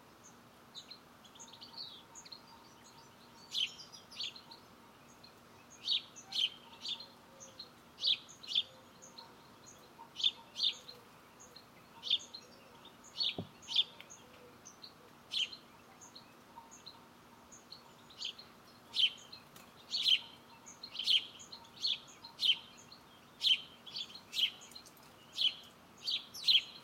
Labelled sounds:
House Sparrow (Passer domesticus)